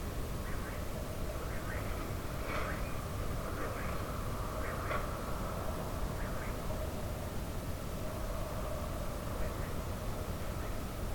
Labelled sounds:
Common Quail (Coturnix coturnix)
- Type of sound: nocturnal flight call
- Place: Ferrol (cerca de Narón), A Coruña, Galicia, Spain
- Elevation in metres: 10
- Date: 2021-05-26 01:30